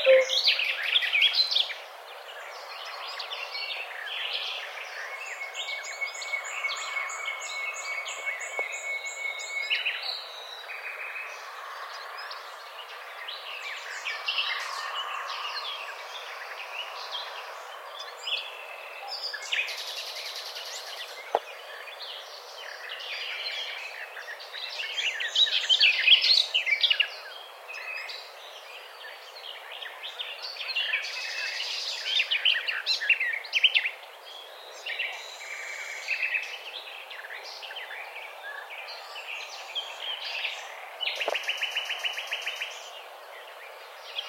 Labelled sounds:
Common Cuckoo (Cuculus canorus)
- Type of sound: song